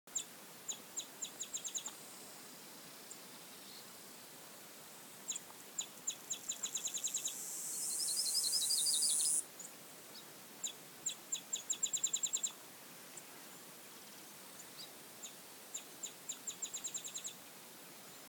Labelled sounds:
Rufous-winged Sparrow (Peucaea carpalis)
- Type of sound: song
- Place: Florida Wash, Madera Canyon, AZ, United States
- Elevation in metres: 1300
- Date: 2013-06-02 10:00